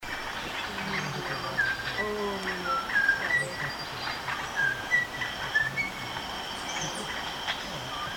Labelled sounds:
Sooty Ant Tanager (Habia gutturalis)
- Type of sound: song
- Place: El Paujil Bird Reserve, Dept of Boyaca and Santander, Colombia
- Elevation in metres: 200
- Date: 2012-08-15 06:29